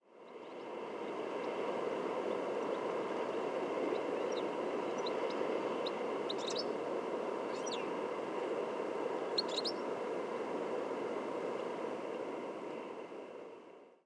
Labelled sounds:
European Goldfinch (Carduelis carduelis)
- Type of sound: call, flight call
- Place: Landsort, Nynäshamn Municipality, Stockholms län, Sweden
- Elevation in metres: 10
- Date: 2023-11-10 11:00